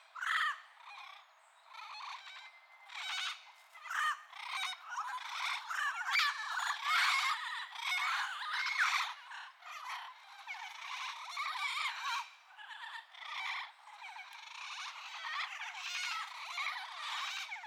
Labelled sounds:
Yellow-headed Amazon (Amazona oratrix)
- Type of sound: call